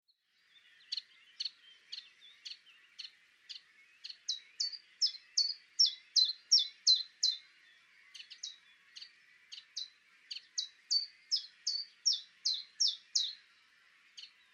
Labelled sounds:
Common Chiffchaff (Phylloscopus collybita)
- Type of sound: song
- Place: Woumen, West-Vlaanderen, Belgium
- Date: 2007-04-29 10:30